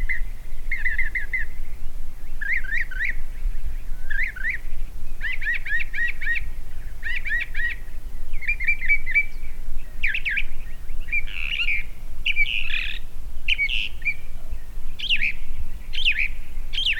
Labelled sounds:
Northern Mockingbird (Mimus polyglottos)
- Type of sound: song